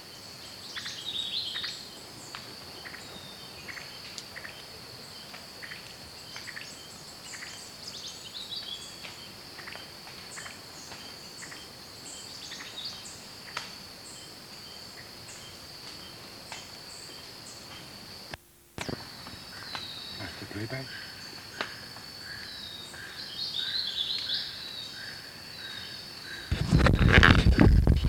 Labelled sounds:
Brown-capped Vireo (Vireo leucophrys)